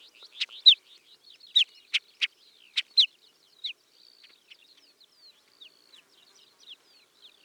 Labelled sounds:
Isabelline Wheatear (Oenanthe isabellina)
- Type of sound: flight call
- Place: Selenga river delta, Buryatiya Republits, Russian Federation
- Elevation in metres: 460
- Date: 2019-06-23 05:00